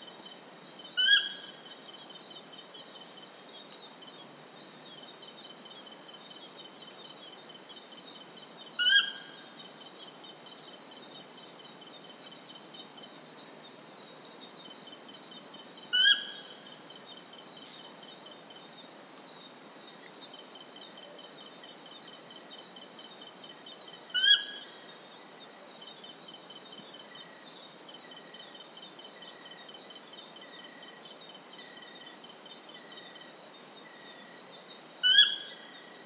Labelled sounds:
Stygian Owl (Asio stygius)
- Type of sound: call